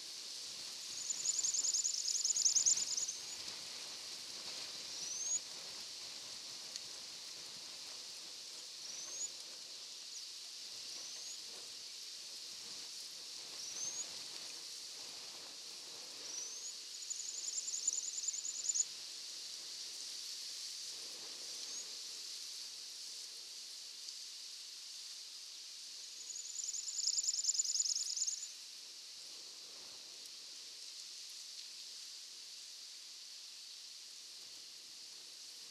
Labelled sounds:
Jerdon's Bush Lark (Mirafra affinis)